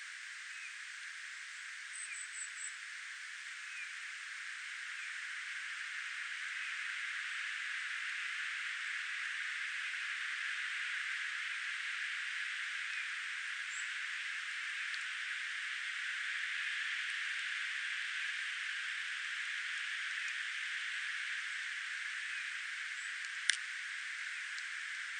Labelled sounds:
Goldcrest (Regulus regulus)
- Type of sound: call